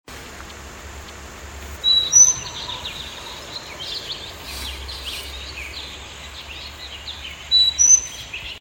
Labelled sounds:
Large-billed Leaf Warbler (Phylloscopus magnirostris)
- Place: Tangsibji, Trongsa, Bhutan
- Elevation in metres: 2300
- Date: 2020-05-21 09:00